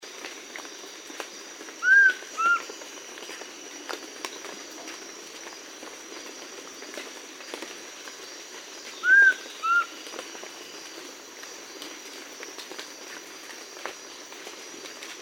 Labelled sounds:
Large-headed Flatbill (Ramphotrigon megacephalum)
- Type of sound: song
- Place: Cristalino Jungle Lodge, MT, Brazil
- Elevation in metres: 260
- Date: 2003-11-27 05:08
- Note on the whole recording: Rochas trail. Bamboo stand in terra firme forest